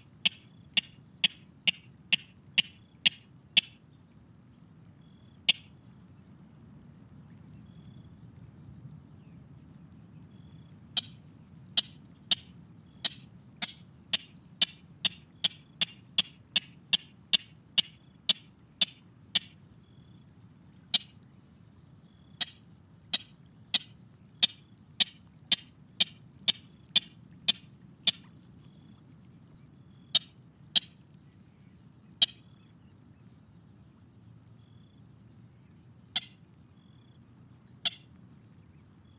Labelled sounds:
Ridgway's Rail (Rallus obsoletus)
- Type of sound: call